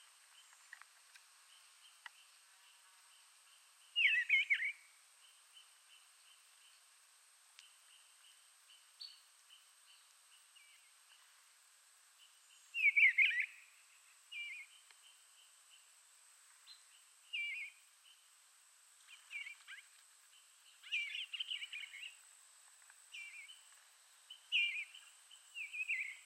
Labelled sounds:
Eastern Bluebird (Sialia sialis)